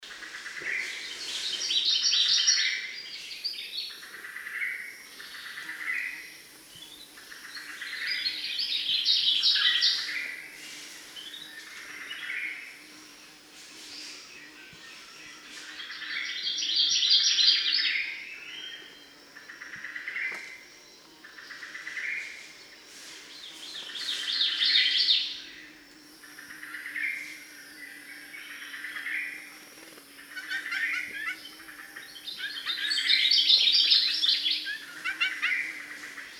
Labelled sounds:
Laura's Woodland Warbler (Phylloscopus laurae)
- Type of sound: song
- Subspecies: eustacei
- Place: Kalwelwa (main forst), Northwestern Province, Zambia
- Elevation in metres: 1400
- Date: 2021-12-13